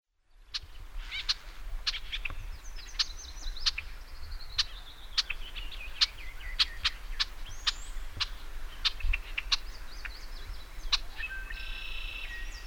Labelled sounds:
Red-winged Blackbird (Agelaius phoeniceus)
- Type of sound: call
- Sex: female, male
- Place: Page Springs Campground, Harney County, Oregon, United States
- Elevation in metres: 1300
- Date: 2020-07-13 06:15
- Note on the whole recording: Both male and female are heard calling on this cut